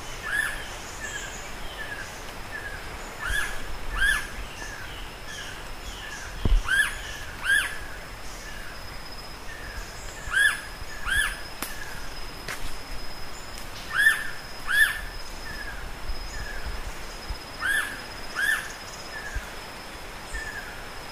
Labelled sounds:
Hooded Pitta (Pitta sordida)
- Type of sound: call